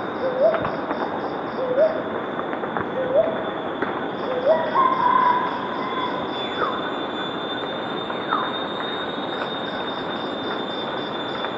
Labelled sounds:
Brown Hawk-Owl (Ninox scutulata)
- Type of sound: song